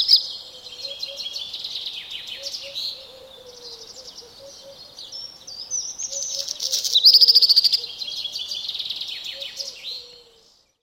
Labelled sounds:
Black Redstart (Phoenicurus ochruros)
- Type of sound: song